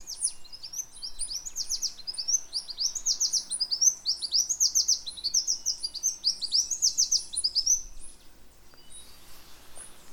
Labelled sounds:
Spectacled Whitestart (Myioborus melanocephalus)
- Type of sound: song
- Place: Trail in front of Abra Patricia Owlet Lodge, Provincia de Bongará, Amazonas, Peru
- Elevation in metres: 2300
- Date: 2022-11-13 13:30
- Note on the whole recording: Relatively open wooded area due to clearance around the lodge, by the main entranceway and highway